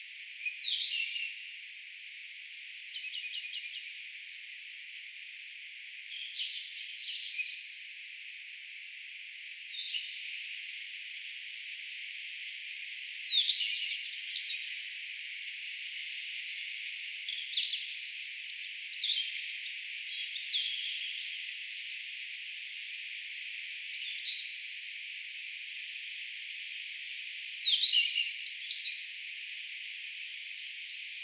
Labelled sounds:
Siberian Rubythroat (Calliope calliope)
- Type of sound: song
- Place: Rechka Mishiha village at Baikal Ringing Station, Tankhoy, Irkutsk, Russian Federation
- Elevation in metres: 461
- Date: 2018-05-29 21:54